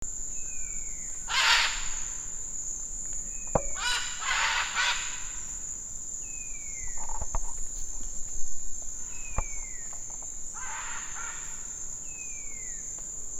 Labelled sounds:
Scarlet Macaw (Ara macao)
- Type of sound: call
- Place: Portel, state of Pará., Brazil
- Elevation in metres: 70
- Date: 2021-09-22 06:00